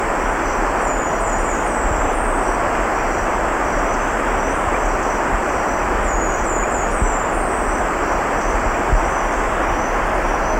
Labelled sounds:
Orange-billed Sparrow (Arremon aurantiirostris)
- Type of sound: song
- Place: Parque Nacional Podocarpus, sector Rio Bombuscaro, Zamora-Chinchipe, Ecuador
- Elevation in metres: 1000
- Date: 1996-11-13
- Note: Identified by Dan Lane on the Mysteries forum